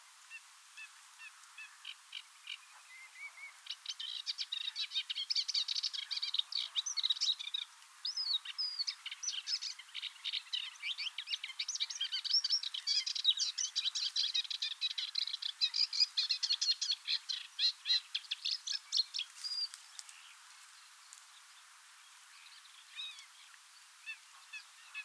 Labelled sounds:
Moustached Warbler (Acrocephalus melanopogon)
- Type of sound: song
- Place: Arrondissement de Montpellier (near Mireval), Hérault, Occitanie, France
- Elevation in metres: 0
- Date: 2024-03-04 11:30